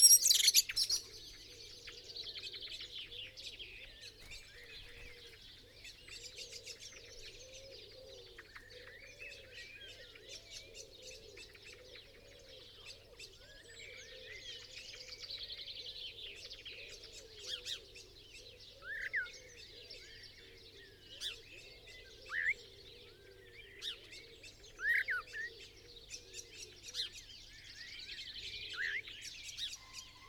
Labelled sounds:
Common Blackbird (Turdus merula)
- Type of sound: song